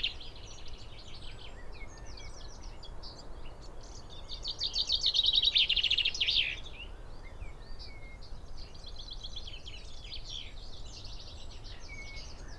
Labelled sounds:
Common Chaffinch (Fringilla coelebs)
- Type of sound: song